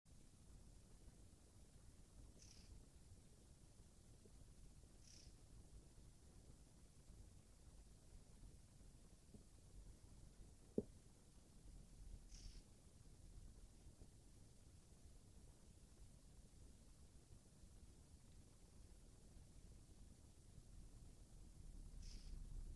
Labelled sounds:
Moltoni's Warbler (Curruca subalpina)
- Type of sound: call
- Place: Ersa, Haute-Corse, Corsica, France
- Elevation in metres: 380
- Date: 2011-08-01 09:00